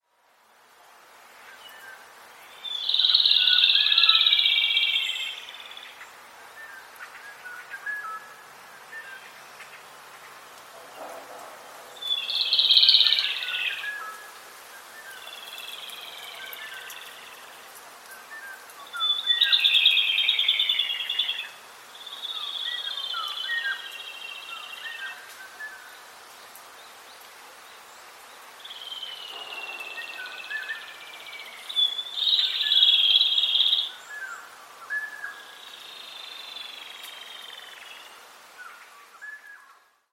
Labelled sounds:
Rufous-tailed Robin (Larvivora sibilans)
- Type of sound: song
- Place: West Daejeon, South Korea
- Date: 2012-05-12 07:54
- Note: Birds not observed but confident ID is correct. These two migrants were singing from mixed forest floor in cover. A number of other individuals were singing from various parts of the same forest